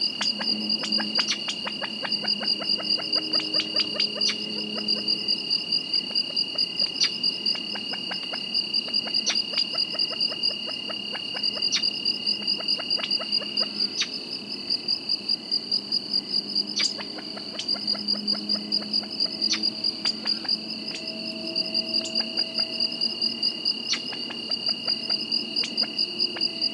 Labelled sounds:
California Quail (Callipepla californica)
- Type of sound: call
- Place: Rubio Canyon, Altadena, San Gabriel Mountains, Los Angeles County, California, United States
- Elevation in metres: 550
- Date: 2020-08-31 19:45
- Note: recorded with a Sony PCM-M10 recorder and a Sennheiser ME67 mic